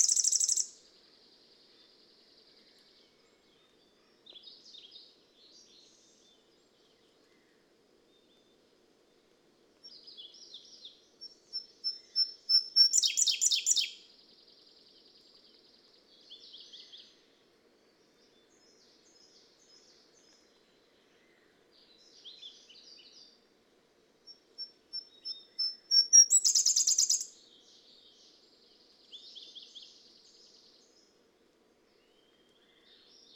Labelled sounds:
Indian Blue Robin (Larvivora brunnea)
- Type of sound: song